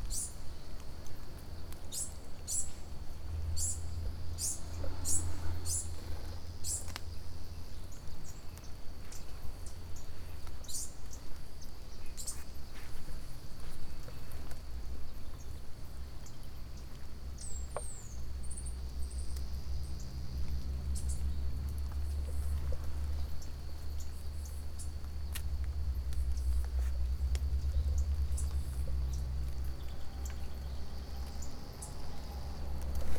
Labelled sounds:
Three-striped Warbler (Basileuterus tristriatus)
- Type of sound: call